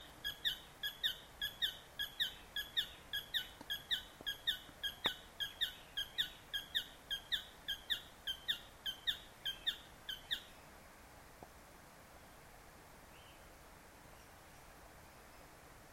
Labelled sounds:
Magellanic Tapaculo (Scytalopus magellanicus)
- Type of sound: song
- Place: Reserva Nacional Altos de Lircay, Vilches, Region VII, Chile
- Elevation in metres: 1405
- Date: 2011-11-13 8:43
- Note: After playback. Distance to mic. 6m, seen singing very near ground